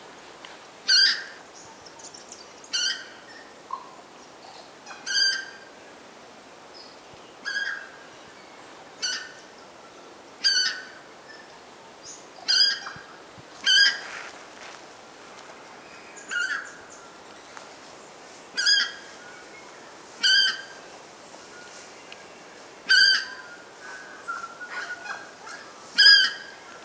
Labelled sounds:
Australasian Swamphen (Porphyrio melanotus)
- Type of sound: call
- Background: Whitehead (Mohoua albicilla), Tui (Prosthemadera novaeseelandiae)
- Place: Tawharanui Regional Park, Auckland, Auckland, New Zealand
- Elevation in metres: 20
- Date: 2013-01-03 11:21
- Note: contact call from animal in forest